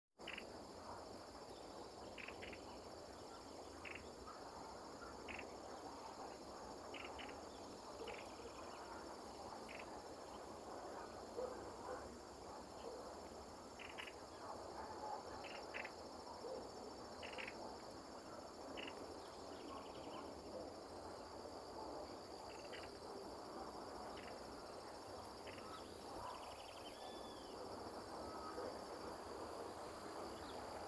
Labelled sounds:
Ochre-faced Tody-Flycatcher (Poecilotriccus plumbeiceps)
- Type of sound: song
- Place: Profundidad, Candelaria, Misiones, Argentina
- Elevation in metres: 90
- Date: 2015-08-09 08:30
- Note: Individuo registrado cerca de la Ruta Provincial 204, a lado del arroyo Garupa en un remanente de Selva Paranaense en el estrato bajo